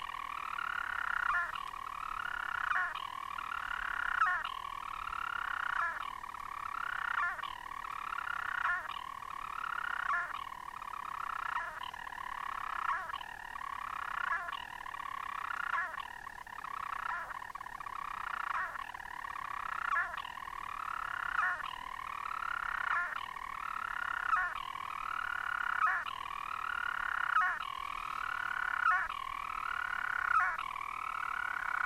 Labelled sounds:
European Storm Petrel (Hydrobates pelagicus)
- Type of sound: song